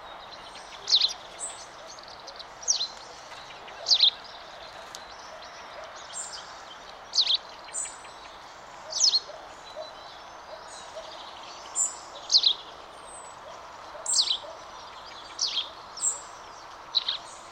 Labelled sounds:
White Wagtail (Motacilla alba)
- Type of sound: call